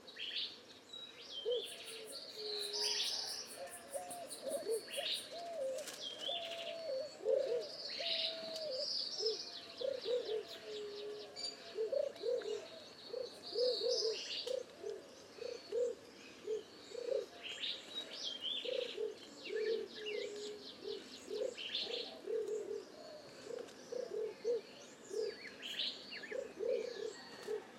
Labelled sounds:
Russet-crowned Motmot (Momotus mexicanus)